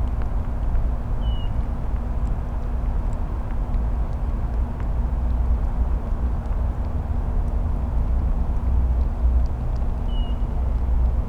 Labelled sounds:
European Golden Plover (Pluvialis apricaria)
- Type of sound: nocturnal flight call
- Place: Arrondissement de Meaux (near Mouroux), Seine-et-Marne, Île-de-France, France
- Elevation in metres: 110
- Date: 2024-01-24 18:21